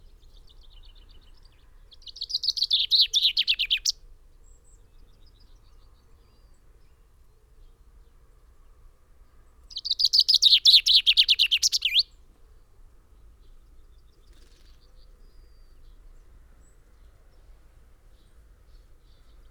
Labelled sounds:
Common Chaffinch (Fringilla coelebs)
- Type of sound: song
- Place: Ryedale District (near Helperthorpe), North Yorkshire, England, United Kingdom
- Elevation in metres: 80
- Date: 2014-03-01 07:25